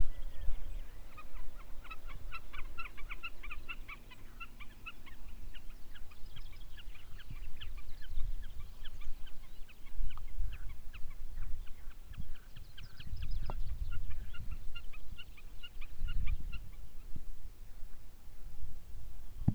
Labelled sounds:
Common Snipe (Gallinago gallinago)
- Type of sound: song
- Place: Escampadouro, Angra do Heroísmo, Azores, Portugal
- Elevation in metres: 500
- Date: 2022-06-03 10:51